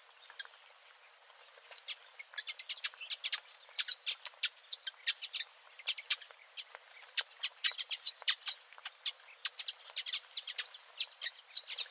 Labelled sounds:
Black-headed Weaver (Ploceus melanocephalus)